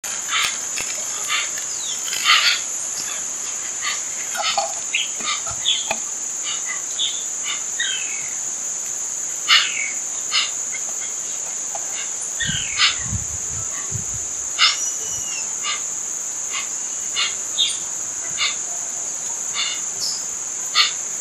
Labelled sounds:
Hoatzin (Opisthocomus hoazin)
- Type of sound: song
- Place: Araguapaz, Goiás, Alagado na GO 251, próximo ao rio do Peixe, Brazil
- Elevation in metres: 260
- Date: 2018-05-20 14:32